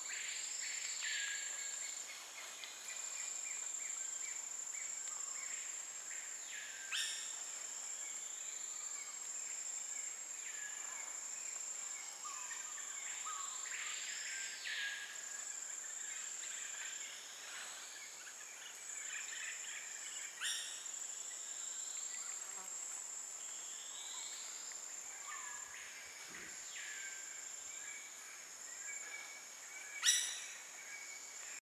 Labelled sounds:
Guianan Red Cotinga (Phoenicircus carnifex)
- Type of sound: call